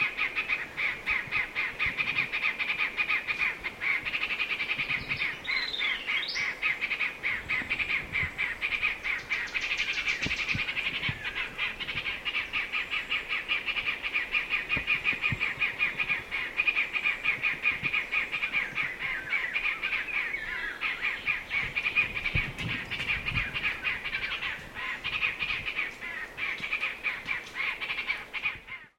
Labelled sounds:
African Hill Babbler (Sylvia abyssinica)
- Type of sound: alarm call